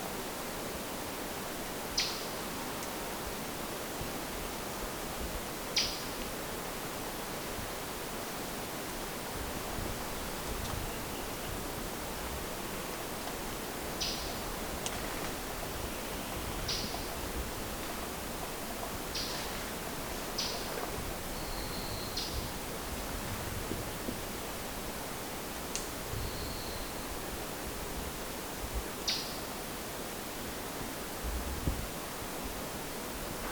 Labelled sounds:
Evergreen Forest Warbler (Bradypterus lopezi)
- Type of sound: call